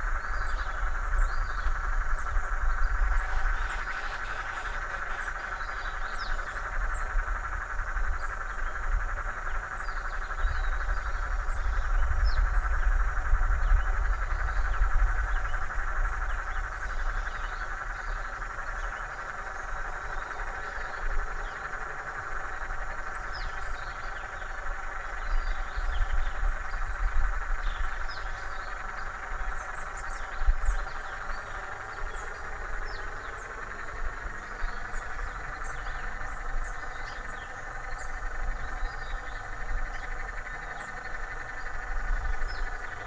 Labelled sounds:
Greater Ani (Crotophaga major)
- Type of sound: song